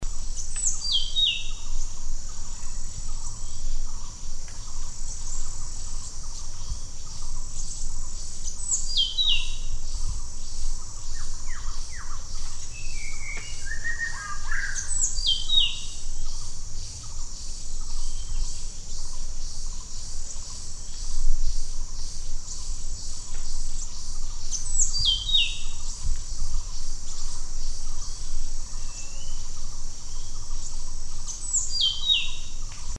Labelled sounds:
Blue-throated Blue Flycatcher (Cyornis rubeculoides)
- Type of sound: song
- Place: Digboi Oilfields, Assam, India
- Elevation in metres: 240
- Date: 2011-04-09 08:00